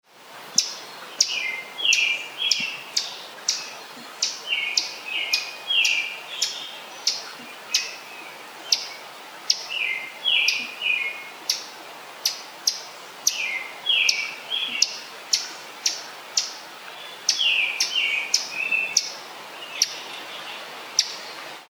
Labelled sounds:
Ovenbird (Seiurus aurocapilla)
- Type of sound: alarm call
- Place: Parc national du Bic (secteur Saint-Fabien), Rimouski-Neigette, Québec, Canada
- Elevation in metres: 90
- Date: 2018-07-02 09:00
- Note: Near nest. Habitat: mature mixed forest